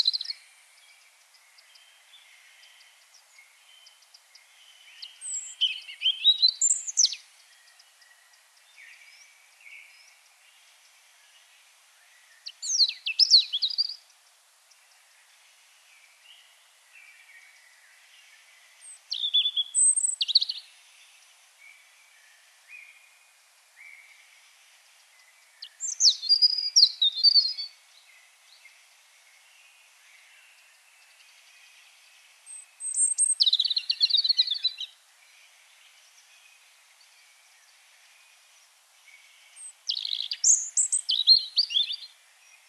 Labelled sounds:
European Robin (Erithacus rubecula)
- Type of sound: song